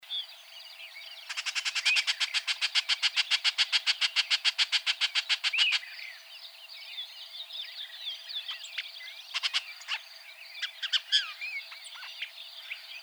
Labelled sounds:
Bullock's Oriole (Icterus bullockii)
- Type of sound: call, dawn song
- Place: Portal, Arizona, United States
- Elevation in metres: 1400
- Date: 2013-06-14 04:40
- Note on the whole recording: some good sections of complex dawn song;filtered bad power line interference;about 35 minutes before sunrise